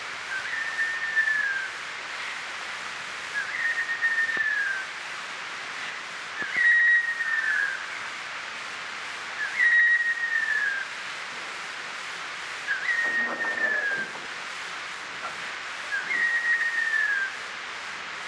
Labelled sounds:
Cinnamon Attila (Attila cinnamomeus)
- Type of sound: call